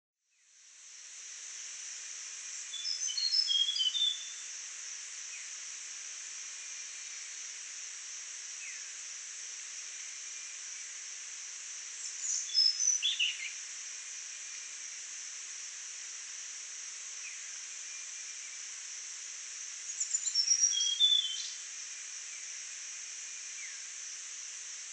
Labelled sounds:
Pale-chinned Blue Flycatcher (Cyornis poliogenys)
- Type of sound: song
- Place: River side, Nameri National Park, Assam, India
- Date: 2018-04-07 08:00